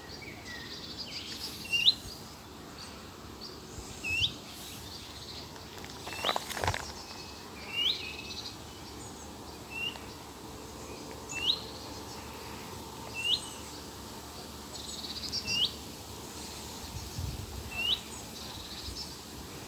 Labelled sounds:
Willow Warbler (Phylloscopus trochilus)
- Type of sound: call